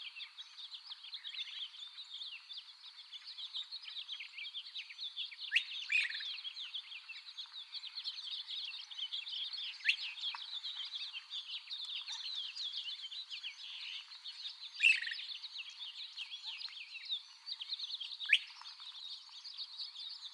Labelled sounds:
Brown-crested Flycatcher (Myiarchus tyrannulus)
- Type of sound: call